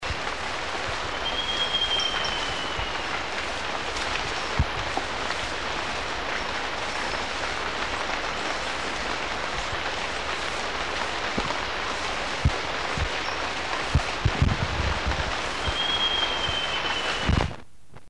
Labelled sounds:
Slaty-crowned Antpitta (Grallaricula nana)
- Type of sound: song
- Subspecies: nana
- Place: Entre La Romelia y El Planchon (PNN Munchique), Charguayaco, Vereda La Romelia, Mpio El Tambo, Cauca, Colombia
- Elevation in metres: 2300
- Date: 2000-09-27